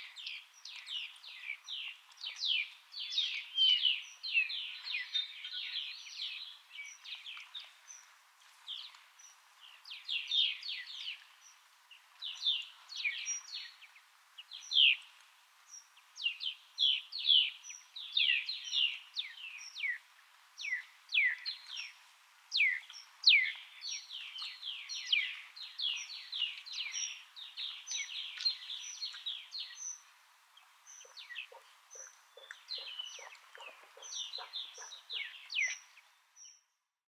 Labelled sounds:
White-browed Laughingthrush (Pterorhinus sannio)
- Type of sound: call